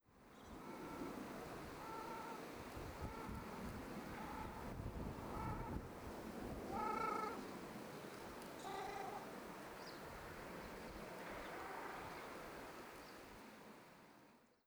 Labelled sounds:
Ruddy Shelduck (Tadorna ferruginea)
- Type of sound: flight call
- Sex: female, male
- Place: Isla de Lanzarote (near Tías), Las Palmas, Canarias, Spain
- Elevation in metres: 90
- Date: 2023-02-10 17:15